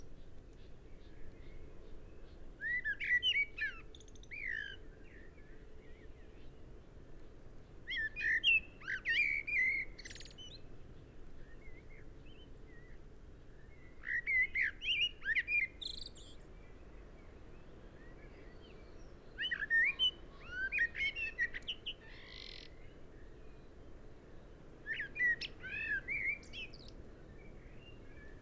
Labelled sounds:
Common Blackbird (Turdus merula)
- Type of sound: song
- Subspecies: merula
- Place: Ryedale District, (near West Lutton), North Yorkshire, England, United Kingdom
- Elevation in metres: 90
- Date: 2019-04-09 05:30